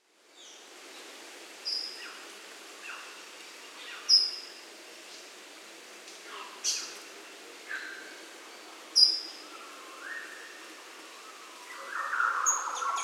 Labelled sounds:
White-faced Robin (Tregellasia leucops)
- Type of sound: call
- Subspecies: albigularis
- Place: Cook's Hut Camping Area, Iron Range National Park, Queensland, Australia
- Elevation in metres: 40
- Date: 2018-08-28 08:00
- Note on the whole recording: Soft calls and chatter